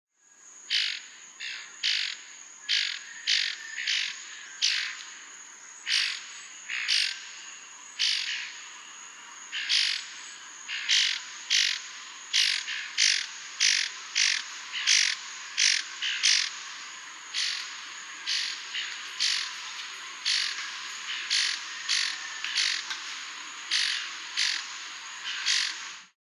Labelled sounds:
Guianan Warbling Antbird (Hypocnemis cantator)
- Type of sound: call
- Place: Mozeskreek area, W Suriname, Suriname
- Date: 2014-03-11 09:30